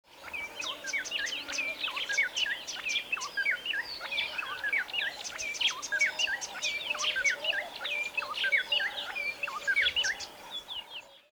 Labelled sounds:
White-browed Robin-Chat (Cossypha heuglini)
- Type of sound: song
- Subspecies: heuglini
- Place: Gembe Hills, Kenya
- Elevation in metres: 1350
- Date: 2017-11-28 09:30